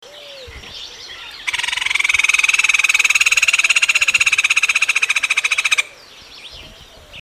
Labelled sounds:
Hoffmann's Woodpecker (Melanerpes hoffmannii)
- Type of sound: song
- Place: Finca Daniel, Costa Rica
- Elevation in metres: 600
- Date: 2002-07-17